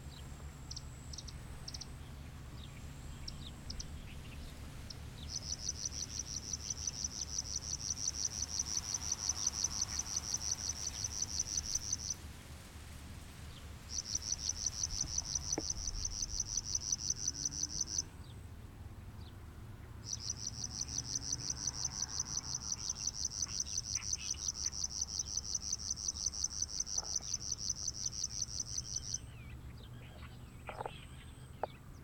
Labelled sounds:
Delicate Prinia (Prinia lepida)
- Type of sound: song